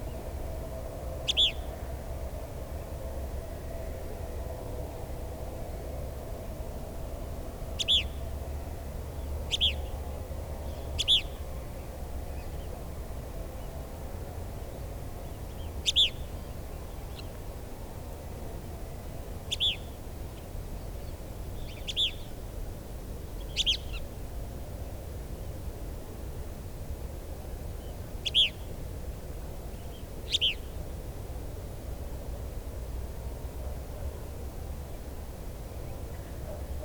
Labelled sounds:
Cassin's Kingbird (Tyrannus vociferans)
- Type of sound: call